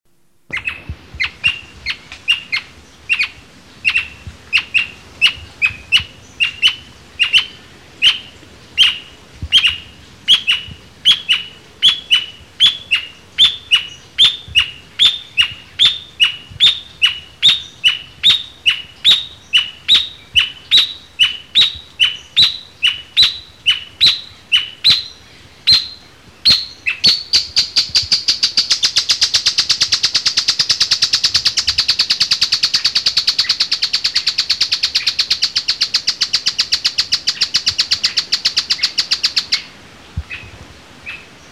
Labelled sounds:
Brasilia Tapaculo (Scytalopus novacapitalis)
- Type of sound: song
- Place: Tapira, Minas Gerais State, Brazil
- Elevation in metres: 980
- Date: 2005-05-03 08:15